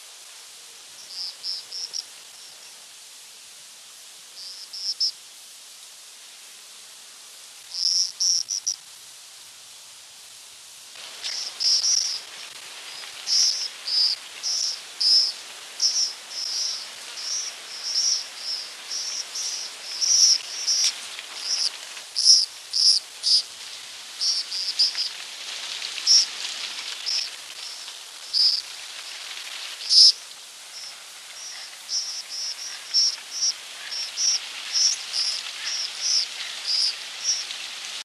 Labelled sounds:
Neotropical Palm Swift (Tachornis squamata)